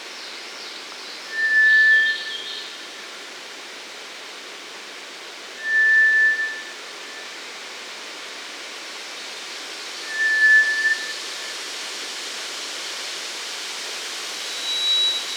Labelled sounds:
White's Thrush (Zoothera aurea)
- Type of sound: song
- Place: Irkutsky District, Irkutskaya oblast, Russian Federation
- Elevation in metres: 550
- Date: 2019-06-18 05:00